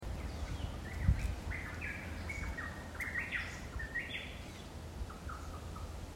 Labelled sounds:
Varied Honeyeater (Gavicalis versicolor)
- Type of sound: song
- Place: Portland House (near Lockhart), Cook Shire, Queensland, Australia
- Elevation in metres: 20
- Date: 2022-09-21 13:00